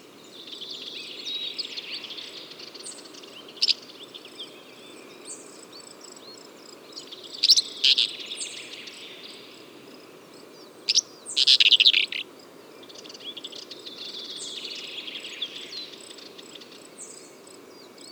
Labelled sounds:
Eastern Black-eared Wheatear (Oenanthe melanoleuca)